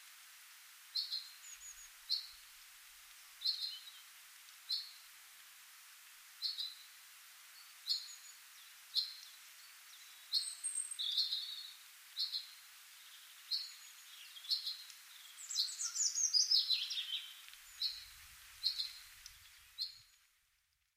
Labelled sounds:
Common Chaffinch (Fringilla coelebs)
- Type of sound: call
- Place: Leigh, Wiltshire, England, United Kingdom
- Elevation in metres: 80
- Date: 2015-03-22 14:30
- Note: At the end of the recording there is a very early and shy Willow Warbler song phrase